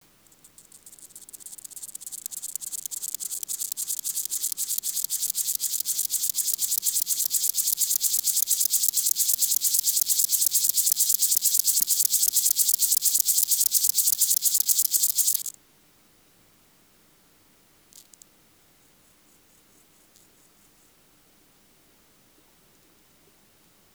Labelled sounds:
Chorthippus apricarius
- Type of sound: calling song
- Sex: male
- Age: adult
- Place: Wijlre, Wrakelberg, Netherlands
- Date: 1992-08-22
- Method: studio recording
- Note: op 0.00